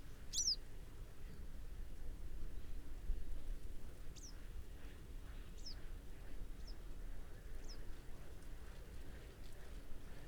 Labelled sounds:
Western Yellow Wagtail (Motacilla flava)